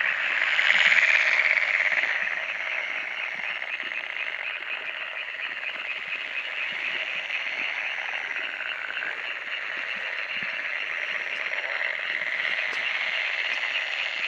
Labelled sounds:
Pool Frog (Pelophylax lessonae)
- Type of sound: advertisement call